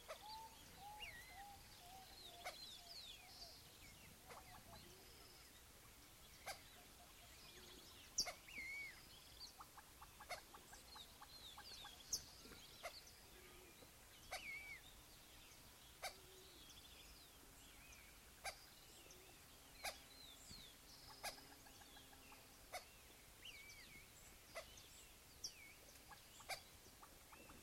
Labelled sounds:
White-throated Tapaculo (Scelorchilus albicollis)
- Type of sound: song